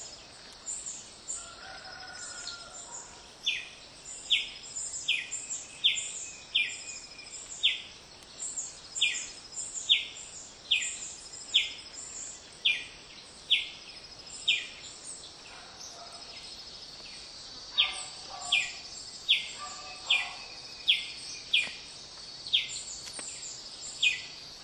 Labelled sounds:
Ruby-crowned Tanager (Tachyphonus coronatus)